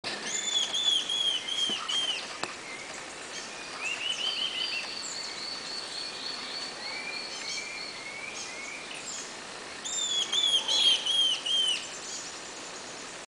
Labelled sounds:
Chestnut-crowned Becard (Pachyramphus castaneus)
- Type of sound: song
- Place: Santa Bárbara - MG. Caraça, Brazil
- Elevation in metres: 1000
- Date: 2008-10-11 07:38